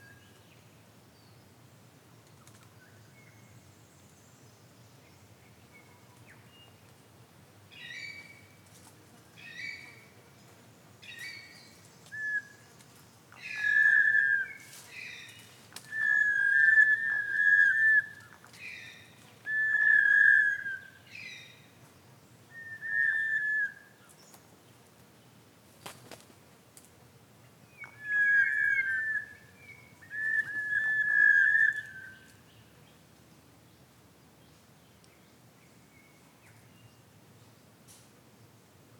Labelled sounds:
White-winged Chough (Corcorax melanorhamphos)